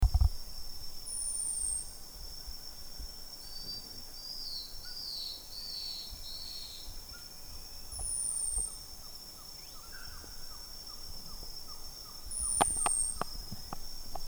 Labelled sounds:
Rufous-throated Sapphire (Hylocharis sapphirina)
- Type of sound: song
- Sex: male
- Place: Belmonte, Bahia, Brazil
- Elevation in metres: 20
- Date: 2012-08-30 06:30
- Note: FNJV 29505 - Casa da Floresta